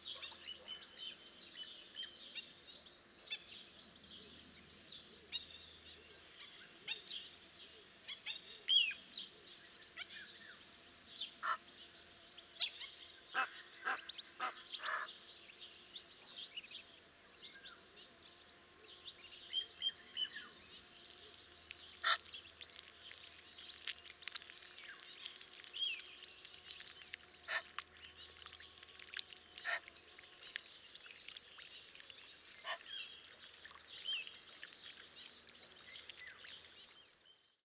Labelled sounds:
Egyptian Goose (Alopochen aegyptiaca)